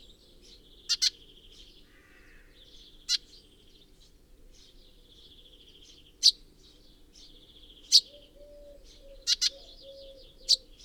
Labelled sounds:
Eurasian Tree Sparrow (Passer montanus)
- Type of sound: call